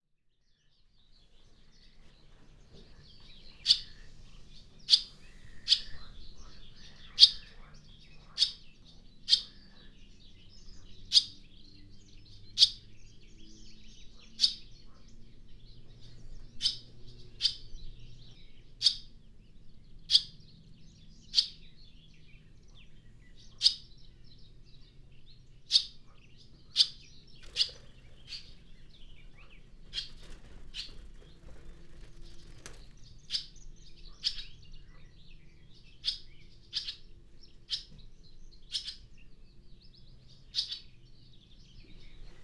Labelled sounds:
Barn Swallow (Hirundo rustica)
- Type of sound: begging call, call
- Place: Hijken, Midden-Drenthe, Drenthe, Netherlands
- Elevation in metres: 20
- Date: 2022-06-26 7:15